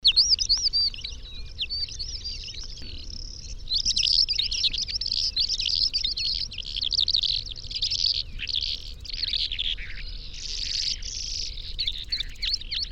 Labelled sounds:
Calandra Lark (Melanocorypha calandra)
- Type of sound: mimicry/imitation, song
- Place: steppes between Ontiñena and Candasnos, Los Monegros, Huesca, Aragon, Spain
- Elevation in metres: 300
- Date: 2022-05-13 11:30
- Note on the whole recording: Imitations of: Common Kestrel 1:03-1:05, Crested Lark 2:02-2:04, 4:12-4:13 European bee-eater 1:17, Barn swallow 1:19-1:23 3:26-3:29, Yellow wagtail 1:28-1:30, Northern wheatear 1:42-1:43 3:51-3:52, Common Linnet 2:53-3:01, Eurasian Hobby 3:17-3:18, Skylark 3:54-4:12, White wagtail 4:45-4:49, Goldfinch 5:05-5:10